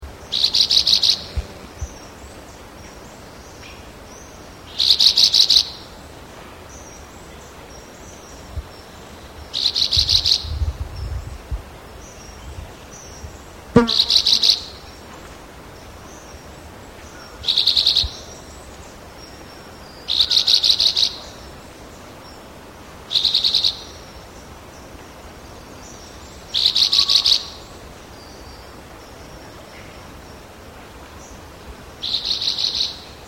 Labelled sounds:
Rufous-bellied Euphonia (Euphonia rufiventris)
- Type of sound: call
- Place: Serranía Cuchilla, Pilón Lajas Biosphere Reserve, Beni 500 -, Bolivia
- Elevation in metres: 900
- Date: 1998-10-19 9:55